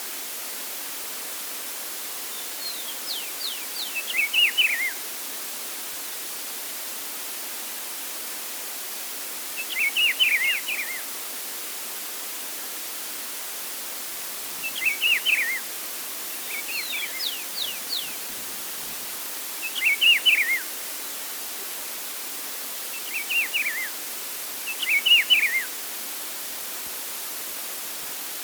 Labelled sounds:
Rufous-browed Peppershrike (Cyclarhis gujanensis)
- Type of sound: song